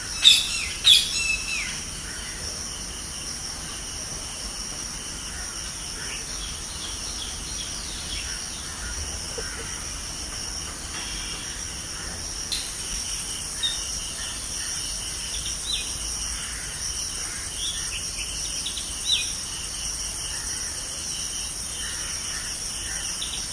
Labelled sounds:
Rose-ringed Parakeet (Psittacula krameri)
- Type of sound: call